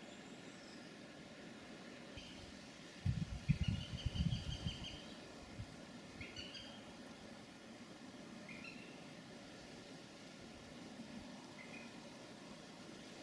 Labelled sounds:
Northern Goshawk (Accipiter gentilis)
- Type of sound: call